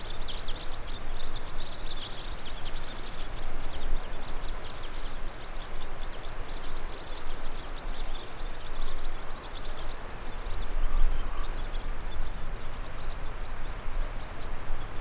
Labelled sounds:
Red Crossbill (Loxia curvirostra)